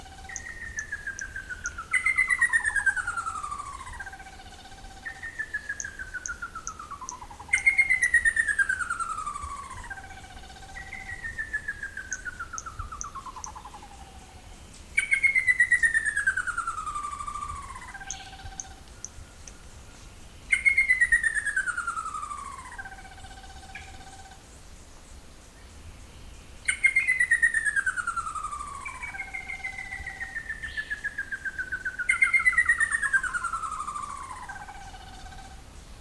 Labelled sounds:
Slaty Bristlefront (Merulaxis ater)
- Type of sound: song
- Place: Santo André, Santo André, State of São Paulo, Brazil
- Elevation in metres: 900
- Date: 2022-09-23 09:30